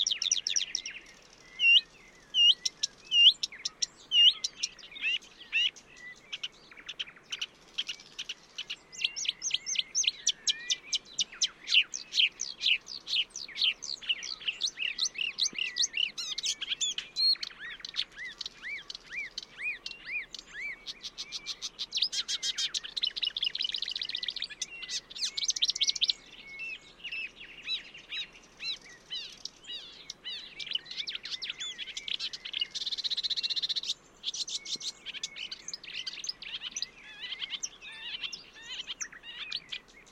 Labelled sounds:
Marsh Warbler (Acrocephalus palustris)
- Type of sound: song